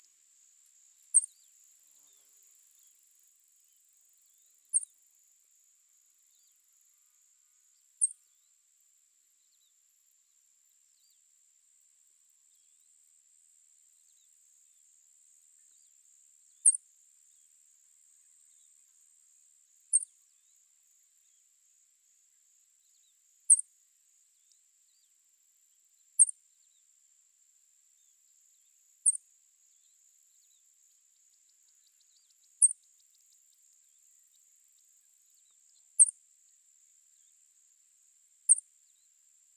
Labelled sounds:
Black-masked Finch (Coryphaspiza melanotis)
- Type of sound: call
- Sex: male
- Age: adult
- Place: Exaltacion (near Palmira), Yacuma, Departamento del Beni, Bolivia
- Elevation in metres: 140
- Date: 2023-08-30 07:52
- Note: Calls after singing